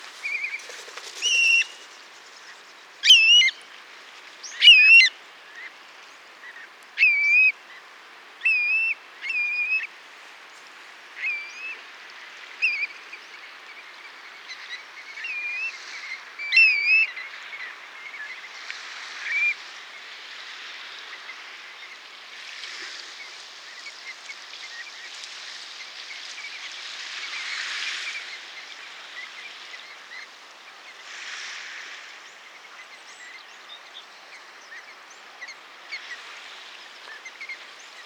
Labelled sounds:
Grey Plover (Pluvialis squatarola)
- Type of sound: flight call
- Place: Île-de-Sein, Finistère, Bretagne, France
- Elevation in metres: 0
- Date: 2019-10-12 09:00